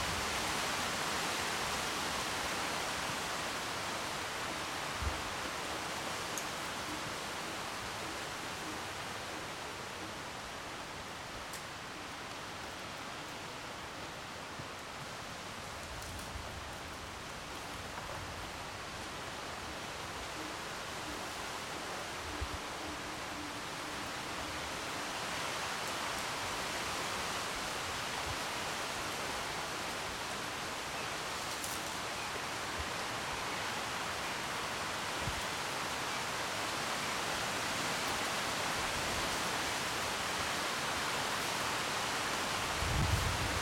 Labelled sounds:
Great Horned Owl (Bubo virginianus)
- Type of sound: song